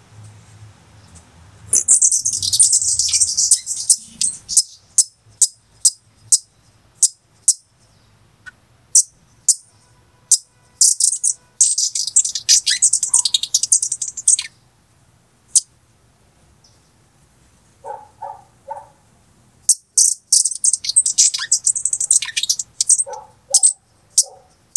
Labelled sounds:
Sparkling Violetear (Colibri coruscans)
- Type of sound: song